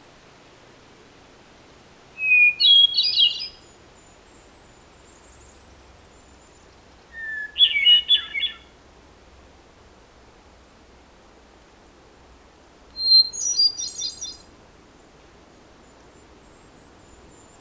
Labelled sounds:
Hermit Thrush (Catharus guttatus)
- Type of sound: song